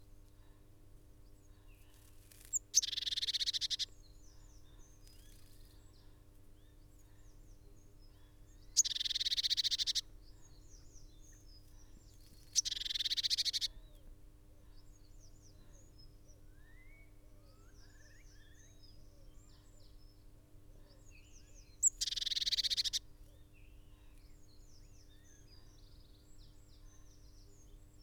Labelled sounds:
Eurasian Blue Tit (Cyanistes caeruleus)
- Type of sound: call
- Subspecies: obscurus
- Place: Ryedale District, North Yorkshire, England, United Kingdom
- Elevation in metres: 80
- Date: 2019-01-20 07:39